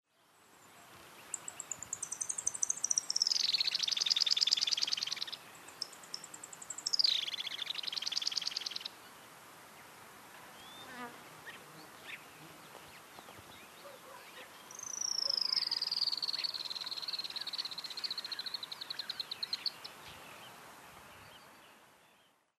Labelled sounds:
Dusky-tailed Canastero (Pseudasthenes humicola)
- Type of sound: song
- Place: PN La Campana, Chile
- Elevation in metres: 400
- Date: 2007-09-29 17:00